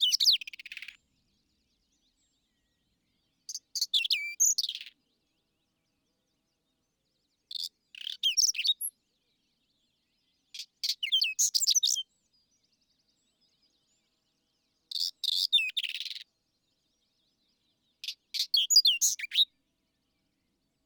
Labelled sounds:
Whinchat (Saxicola rubetra)